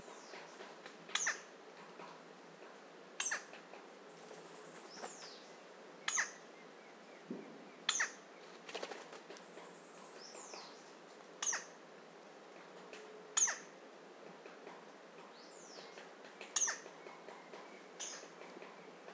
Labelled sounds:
Robust Woodpecker (Campephilus robustus)
- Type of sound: song
- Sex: female, male
- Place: Planalto, Bahia, Brazil
- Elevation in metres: 950
- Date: 2023-09-05 09:24